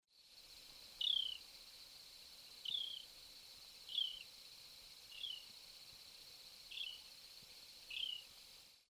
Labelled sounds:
Rufous-sided Crake (Laterallus melanophaius)
- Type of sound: call
- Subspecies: melanophaius
- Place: Lagunas del Cielo, Serrania de Acambuco, Tartagal, Salta, Argentina